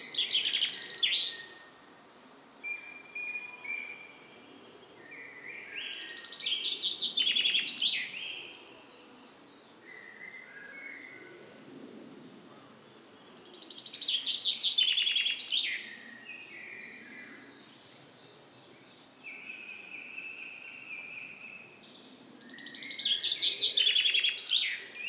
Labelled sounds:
Common Chaffinch (Fringilla coelebs)
- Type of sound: song